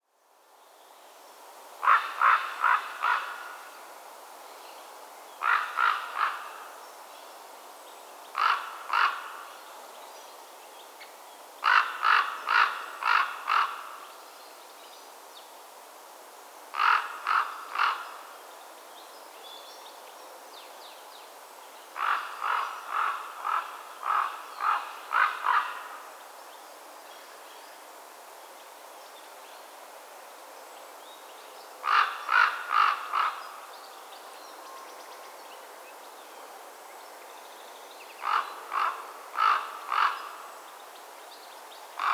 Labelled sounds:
Northern Raven (Corvus corax)
- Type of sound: call
- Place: Östersundom, Helsinki, Uusimaa, Finland
- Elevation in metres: 0
- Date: 2021-03-28 09:30